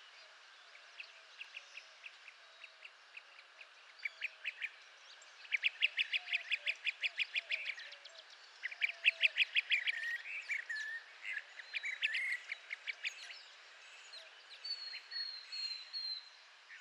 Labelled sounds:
Northern Beardless Tyrannulet (Camptostoma imberbe)
- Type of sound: song